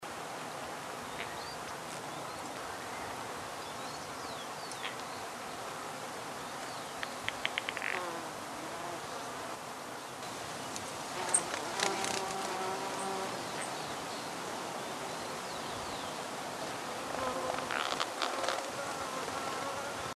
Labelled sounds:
Red-crested Cotinga (Ampelion rubrocristatus)
- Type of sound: call, song
- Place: La Siberia, Santa Cruz, Bolivia
- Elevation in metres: 3100
- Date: 2021-02-22 13:50
- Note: DCB 827-3